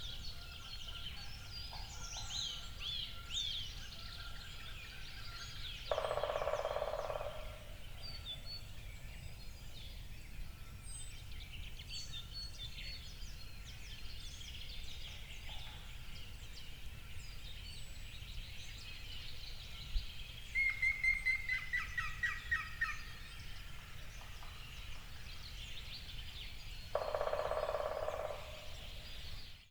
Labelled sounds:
Black Woodpecker (Dryocopus martius)
- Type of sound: drumming